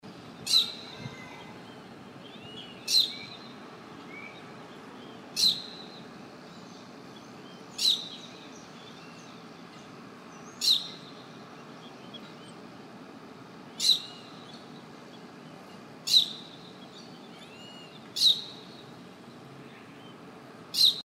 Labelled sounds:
Plain Parakeet (Brotogeris tirica)
- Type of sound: call
- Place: Rua Amaral Gurgel, Santos, São Paulo, Brazil
- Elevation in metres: 10
- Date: 2020-07-28 10:00